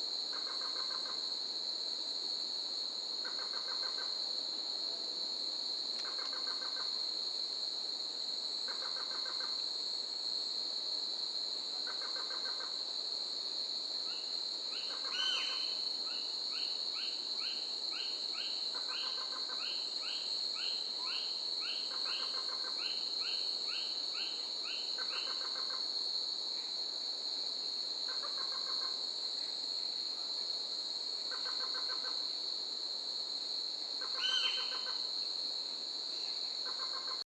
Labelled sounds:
Red-legged Crake (Rallina fasciata)